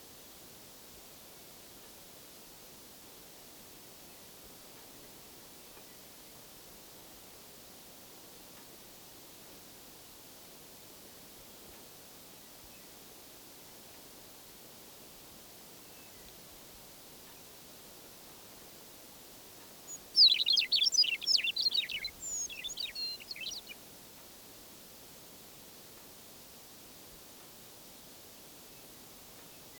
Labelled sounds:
Thick-billed Longspur (Rhynchophanes mccownii)
- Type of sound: song